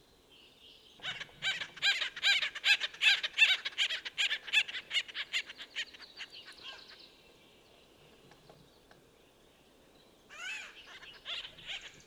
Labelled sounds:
Acorn Woodpecker (Melanerpes formicivorus)